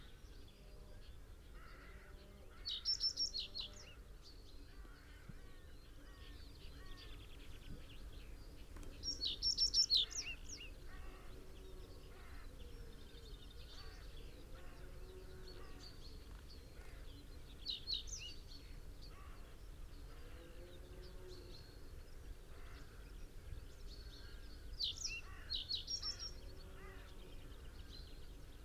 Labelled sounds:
Common Reed Bunting (Emberiza schoeniclus)
- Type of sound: song
- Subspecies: schoeniclus
- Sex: male
- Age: adult
- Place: Ryedale District, (near Helperthorpe), North Yorkshire, England, United Kingdom
- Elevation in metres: 80
- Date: 2021-03-20 07:20